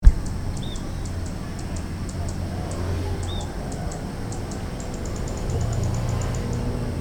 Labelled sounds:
Zitting Cisticola (Cisticola juncidis)
- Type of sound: flight call
- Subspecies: fuscicapilla
- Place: Ubud Br Sakti Bintang Pari, Bali, Indonesia
- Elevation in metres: 260
- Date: 2013-09-21 09:00
- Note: above a ricefield. Another one was nearby